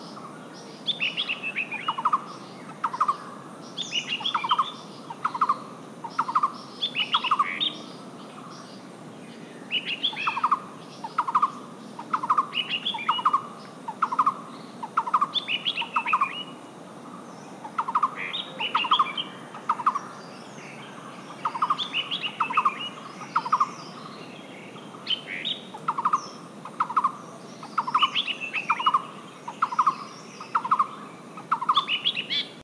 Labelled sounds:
Indochinese Barbet (Psilopogon annamensis)
- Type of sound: song